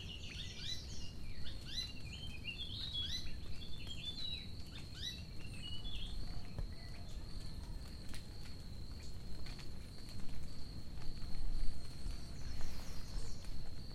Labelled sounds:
Azara's Spinetail (Synallaxis azarae)
- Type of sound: song